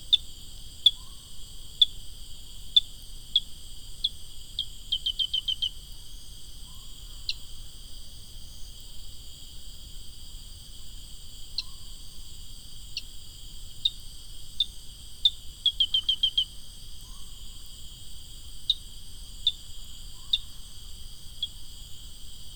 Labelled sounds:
Grey-breasted Crake (Laterallus exilis)
- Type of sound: call